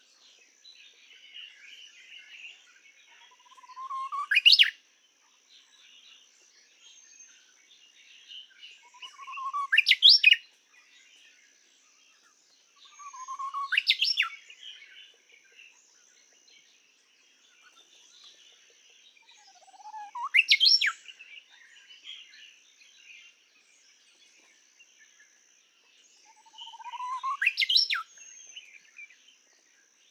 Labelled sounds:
Manchurian Bush Warbler (Horornis canturians)
- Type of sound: song